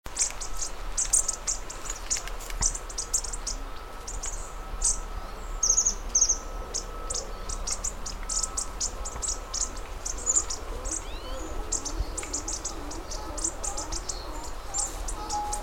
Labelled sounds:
American Bushtit (Psaltriparus minimus)
- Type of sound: call
- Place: Rocky Point Bird Observatory, Metchosin, Vancouver Island, BC, Canada
- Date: 2012-08-13 10:42
- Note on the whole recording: flock of 20 Recorded on a Marantz PMD661 recorder using a Sennheiser ME66 microphone